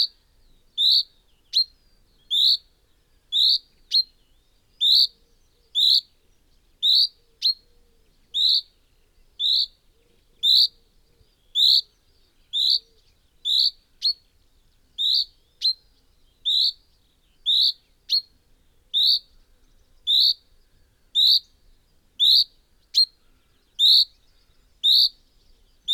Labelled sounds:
Common Chaffinch (Fringilla coelebs)
- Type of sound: call